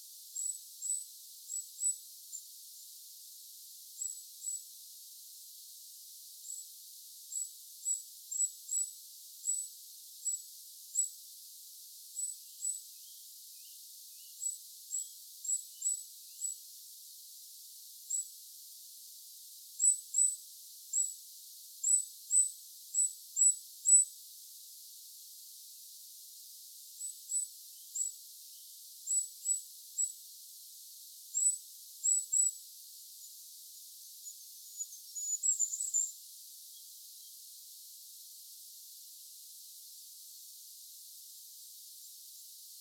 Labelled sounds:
Goldcrest (Regulus regulus)